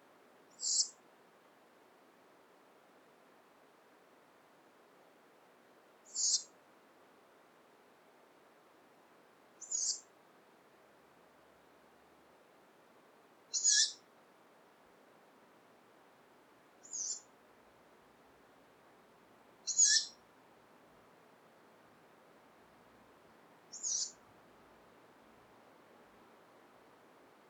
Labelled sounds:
Tawny Owl (Strix aluco)
- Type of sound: begging call